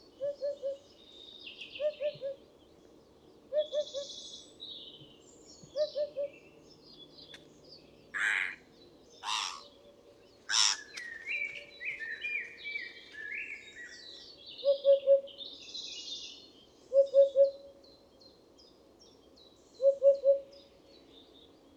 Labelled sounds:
Eurasian Hoopoe (Upupa epops)